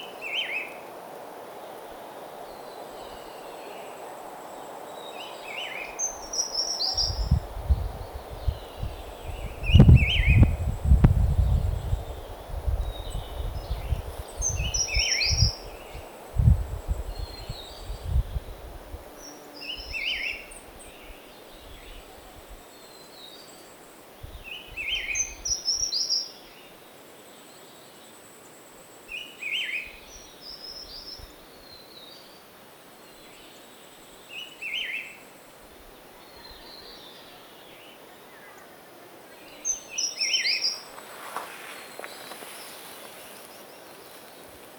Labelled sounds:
Taiwan Cupwing (Pnoepyga formosana)
- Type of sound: song